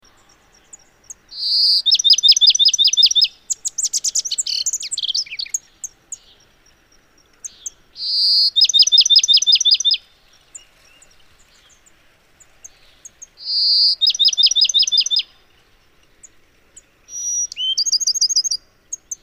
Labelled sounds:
Bachman's Sparrow (Peucaea aestivalis)
- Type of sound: call, song
- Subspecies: aestivalis
- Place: Three Lakes WMA, Prairie Lakes Unit, Osceola Co., Florida, United States
- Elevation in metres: 20
- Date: 2012-05-20 20:00
- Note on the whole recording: response to playback; a few strophes of 'excited' song (also called flight song, though not in flight in this cut) mixed in with the normal song strophes. Also some calls mixed in. The birds I found in the evening were giving their songs with much shorter intervals, unlike the ones I saw the next morning